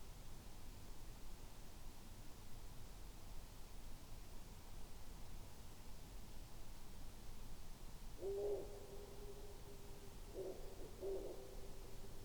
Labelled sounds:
Ural Owl (Strix uralensis)
- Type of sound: song